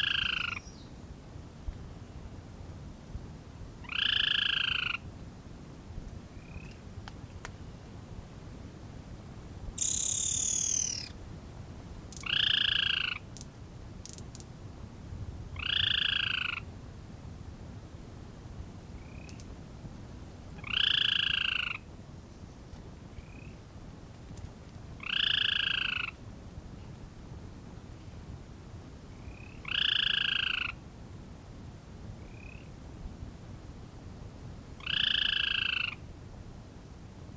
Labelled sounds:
Pale-bellied Tapaculo (Scytalopus griseicollis)
- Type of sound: trills